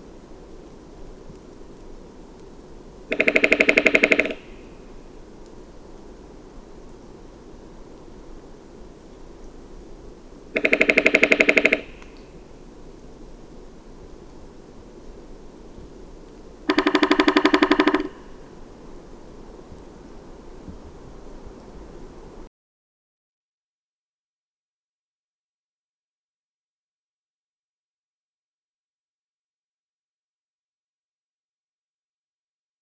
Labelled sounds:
Eurasian Three-toed Woodpecker (Picoides tridactylus)
- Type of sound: drumming